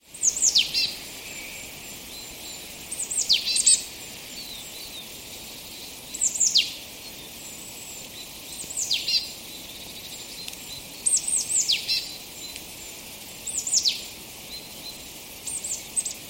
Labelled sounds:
Marsh Tit (Poecile palustris)
- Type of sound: call
- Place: Mölndal, Mölndal Municipality, Västra Götaland County, Sweden
- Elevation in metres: 50
- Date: 2024-04-02 08:00
- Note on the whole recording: high-pass filter 1500 Hz